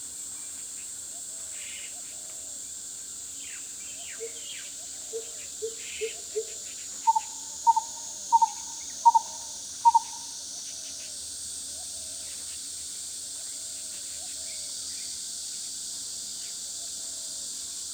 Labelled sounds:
Lesser Coucal (Centropus bengalensis)
- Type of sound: song